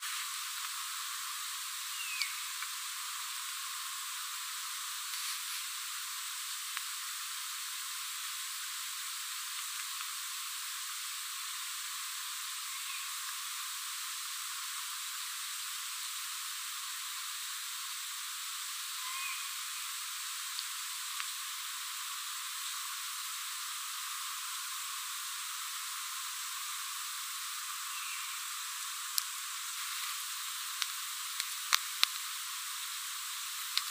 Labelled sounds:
Great Horned Owl (Bubo virginianus)
- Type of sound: call
- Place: Felton, Kent County, Delaware, United States
- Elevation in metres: 10
- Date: 2016-12-21 06:00
- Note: Possible owl call recorded over an hour before sunrise. Neither my CBC partner nor I (both experienced birders) recognized the call. All calls seemed to originate from the same location, so probably just one individual. Heard for several minutes in the back of a subdivision surrounded by woods on the edge of a lake (Latitude/longitude if you want to see the habitat: 38°59'11.7"N 75°31'11.8"W). Filtered and amplified. Cut out footsteps, so intervals between calls shortened